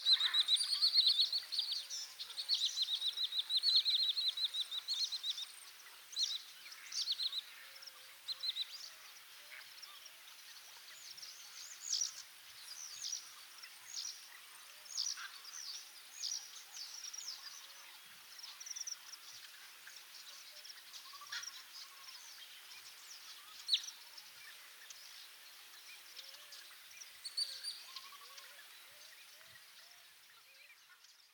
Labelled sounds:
Wood Sandpiper (Tringa glareola)
- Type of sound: flight call
- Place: Djoudj NP (Gainthe et Khar), Saint-Louis, Senegal
- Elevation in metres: 5
- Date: 2016-11-17 10:30
- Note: Two or three birds calling after taking off from edge of wetland